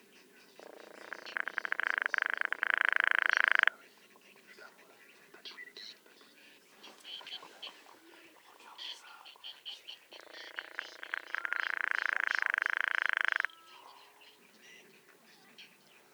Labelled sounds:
Baillon's Crake (Zapornia pusilla)
- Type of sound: song
- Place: Saint-Joachim, Loire-Atlantique, Pays de la Loire, France
- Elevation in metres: 0
- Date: 2019-06-09 01:00